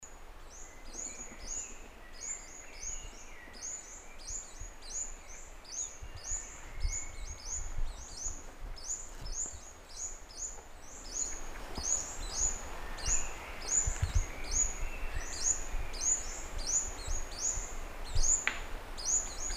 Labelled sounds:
Madeira Firecrest (Regulus madeirensis)
- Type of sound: call
- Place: Machico, Madeira, Madeira, Portugal
- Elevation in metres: 480
- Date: 2010-05-08 06:30